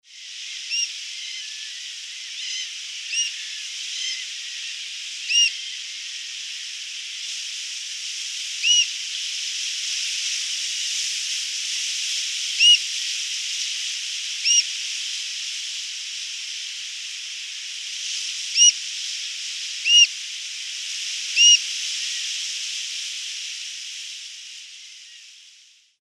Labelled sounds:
Blackish Oystercatcher (Haematopus ater)
- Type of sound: song
- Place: Arica-Hotel Arica, I Region, Chile
- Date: 1999-11-01